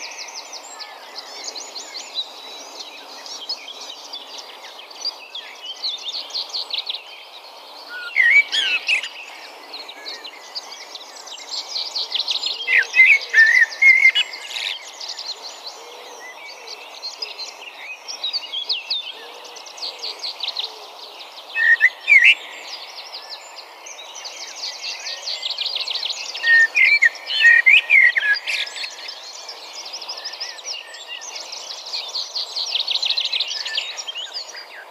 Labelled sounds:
Common Blackbird (Turdus merula)
- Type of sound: song